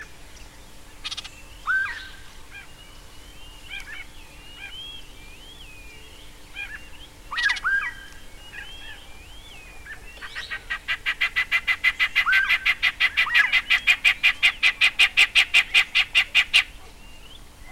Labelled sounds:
Spotted Wren (Campylorhynchus gularis)
- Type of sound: song?
- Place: Cerro de San Juan, Nayarit, Mexico
- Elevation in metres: 1000
- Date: 2002-04-06 08:30
- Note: ID certainty 100%. (Archiv. tape 147 side A track 22 seq. A)